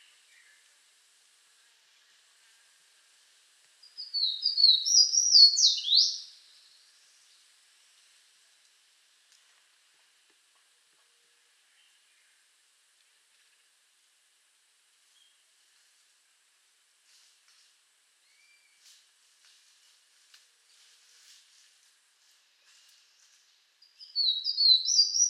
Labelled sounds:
Fan-tailed Warbler (Basileuterus lachrymosus)
- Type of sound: song